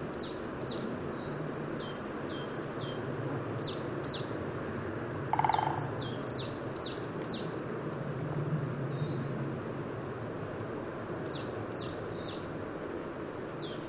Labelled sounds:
Great Spotted Woodpecker (Dendrocopos major)
- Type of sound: drumming